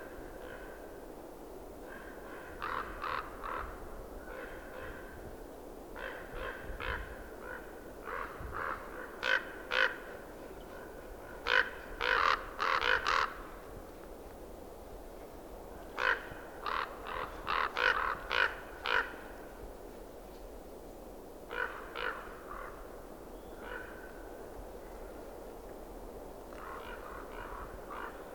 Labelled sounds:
Northern Raven (Corvus corax)
- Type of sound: call